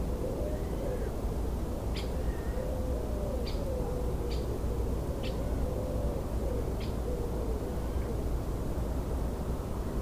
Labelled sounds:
Great Spotted Woodpecker (Dendrocopos major)
- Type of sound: call
- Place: Buren, Buren, Gelderland, Netherlands
- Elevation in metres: 10
- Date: 2020-08-05 06:33
- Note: De opname is niet aangepast. Biotoop is fruitboomgaard in omgeving van stroomgebied riviertje